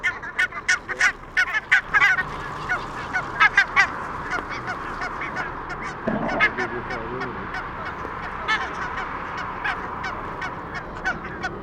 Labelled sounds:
Barnacle Goose (Branta leucopsis)
- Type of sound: flight call
- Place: Getteröns Naturcenter, Varberg Halland, Sweden
- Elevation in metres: 0
- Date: 2023-09-06 18:00